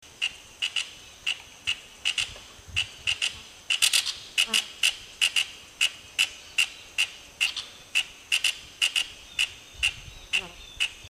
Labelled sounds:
Amazon Kingfisher (Chloroceryle amazona)
- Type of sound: alarm call
- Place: Saint-Eugène, Petit Saut lake, French Guiana
- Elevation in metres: 50
- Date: 2004-11-10